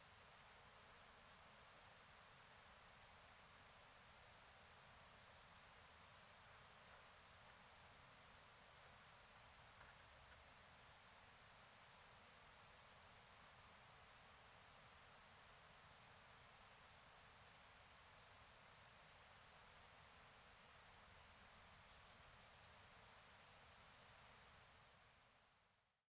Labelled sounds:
White-rumped Swift (Apus caffer)
- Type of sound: begging call
- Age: juvenile
- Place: Córdoba (near Santa María de Trassierra), Córdoba, Andalucía, Spain
- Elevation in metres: 360
- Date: 2021-10-06
- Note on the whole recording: Adulto que entra al nido a cebar a sus pollos. El hábitat consiste en el drenaje de una carretera que circula por una zona escarpada cubierta de bosque mediterráneo. Allí una golondrina dáurica ha construido su nido que fue usurpado por estos vencejos